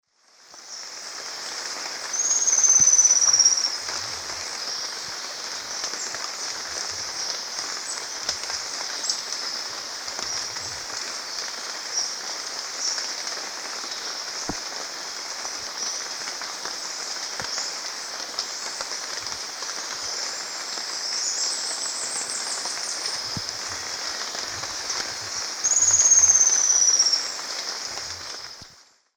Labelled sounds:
Foothill Stipplethroat (Epinecrophylla spodionota)
- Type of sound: song
- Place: Napo: 3 km NW Guagua Sumaco, Ecuador
- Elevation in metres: 1260
- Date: 2002-03-19